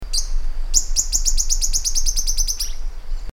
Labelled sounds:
Yellow-lored Tody-Flycatcher (Todirostrum poliocephalum)
- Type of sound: song
- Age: adult
- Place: Reserva Biológica do Tinguá, Nova Iguaçu, RJ, Brazil
- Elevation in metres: 180
- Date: 2020-08-01 09:30